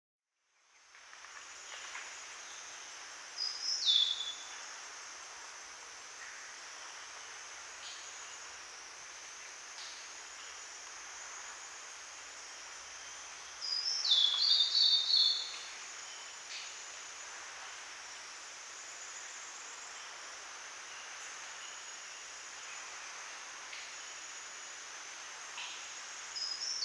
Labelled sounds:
Yellow-bellied Longbill (Toxorhamphus novaeguineae)
- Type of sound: call, song
- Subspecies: novaeguineae
- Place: near Marandan Weser, Batanta, Indonesia
- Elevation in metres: 30
- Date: 2019-08-24 08:00